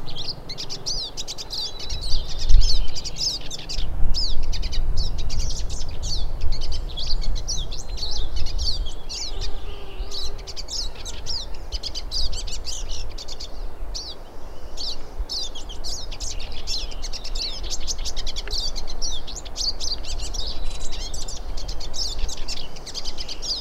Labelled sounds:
Pine Siskin (Spinus pinus)
- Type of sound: song